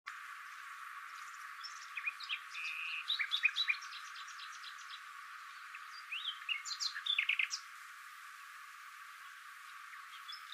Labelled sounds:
Common Nightingale (Luscinia megarhynchos)
- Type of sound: song
- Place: paseo de san juan de aznalfarache, sevilla, andalucía, Spain
- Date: 2015-04-11